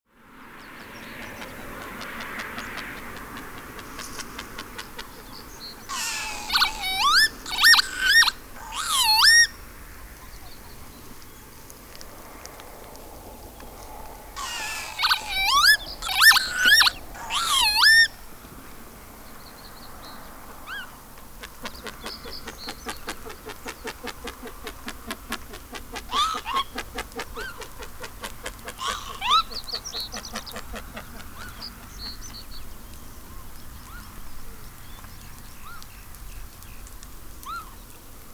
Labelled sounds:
Northern Lapwing (Vanellus vanellus)
- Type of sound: call, Wing beats
- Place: Vinderup, Holstebro Municipality, Central Denmark Region, Denmark
- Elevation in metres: 0
- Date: 2024-03-25 10:19